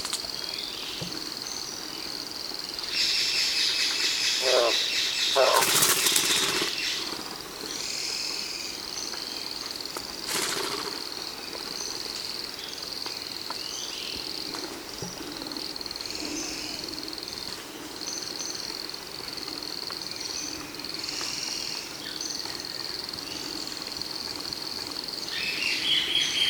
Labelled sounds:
Spot-billed Toucanet (Selenidera maculirostris)
- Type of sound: song